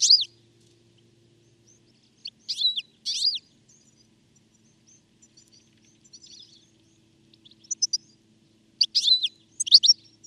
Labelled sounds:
European Goldfinch (Carduelis carduelis)
- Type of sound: call